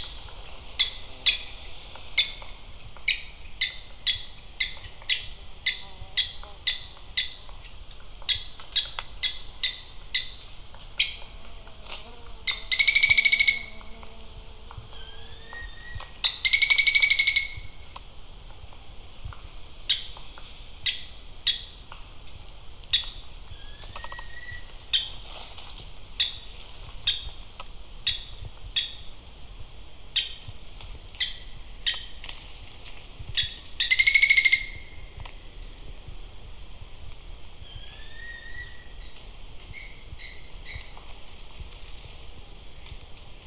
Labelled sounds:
White-eyed Tody-Tyrant (Hemitriccus zosterops)
- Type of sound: call